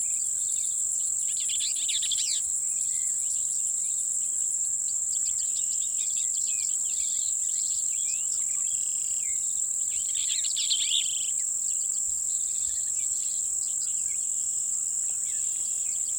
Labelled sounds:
Bell's Vireo (Vireo bellii)
- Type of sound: song